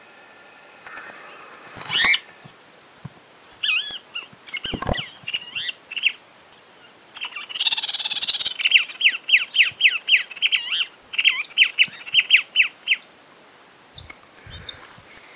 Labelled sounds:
Chapada Flycatcher (Guyramemua affine)
- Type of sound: song
- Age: adult
- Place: Alto Paraíso de Goiás, Alto Paraíso de Goiás, Goiás, Brazil
- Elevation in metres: 1200
- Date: 2021-06-22 7:20